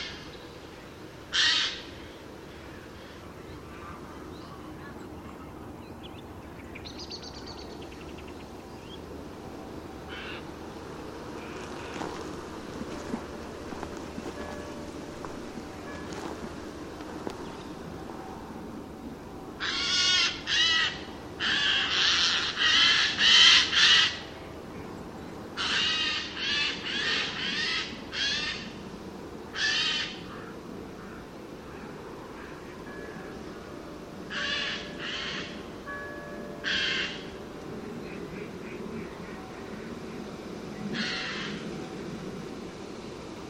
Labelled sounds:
Eurasian Jay (Garrulus glandarius)
- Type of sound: call